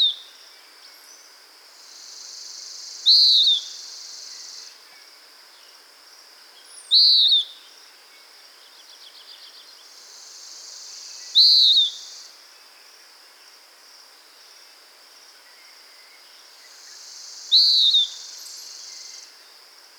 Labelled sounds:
Western Wood Pewee (Contopus sordidulus)
- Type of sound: song